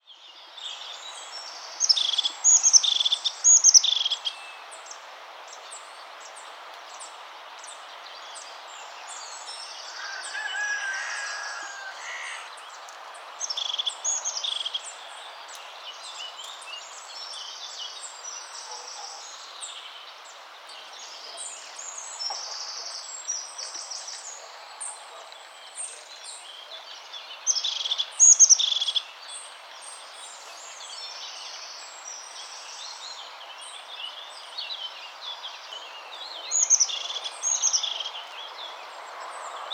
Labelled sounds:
European Crested Tit (Lophophanes cristatus)
- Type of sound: call
- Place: A Aguieira, Porto do Son, Galicia, Spain
- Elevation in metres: 0
- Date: 2022-04-13 10:00